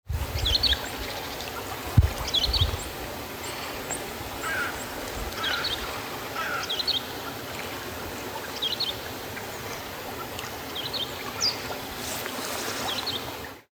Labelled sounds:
Woodlark (Lullula arborea)
- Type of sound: flight call
- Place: Billudden, Älvkarleby, Sweden
- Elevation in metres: 0
- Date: 2020-10-01 09:29